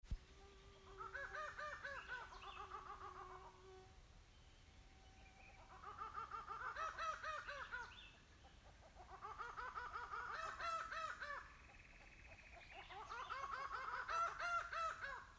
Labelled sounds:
Laughing Falcon (Herpetotheres cachinnans)
- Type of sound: duet
- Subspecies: cachinnans
- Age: adult
- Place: Saloá, Pernambuco, Brazil
- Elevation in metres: 982
- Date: 2022-09-30 05:59
- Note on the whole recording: The recording was not modified but compressed from a native .wave format. The birds were close together while duetting approximately 20 m high in a secondary forest canopy